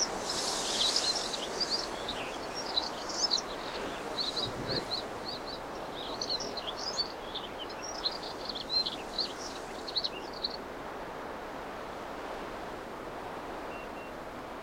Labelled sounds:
Melodious Warbler (Hippolais polyglotta)
- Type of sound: song